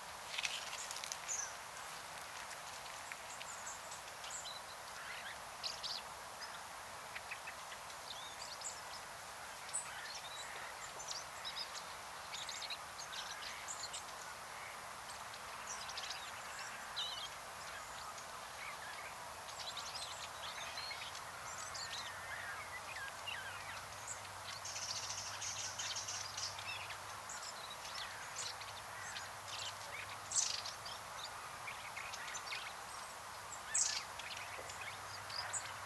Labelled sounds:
Common Blackbird (Turdus merula)
- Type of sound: subsong